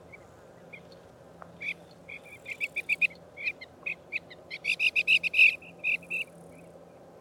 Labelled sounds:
Spike-heeled Lark (Chersomanes albofasciata)
- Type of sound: song
- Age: adult
- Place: Blue Crane Route Local Municipality (near Kommadagga), Western District, Eastern Cape, South Africa
- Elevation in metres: 500
- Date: 2021-05-11 10:30
- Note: A small family group seen and heard calling from Karoo plains in late autumn